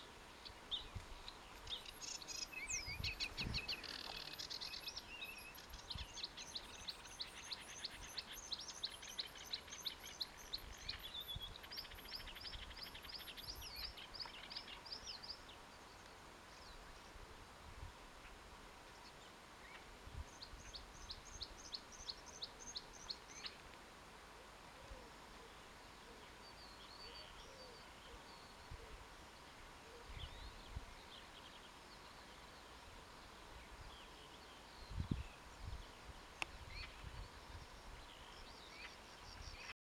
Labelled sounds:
Bluethroat (Luscinia svecica)
- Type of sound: song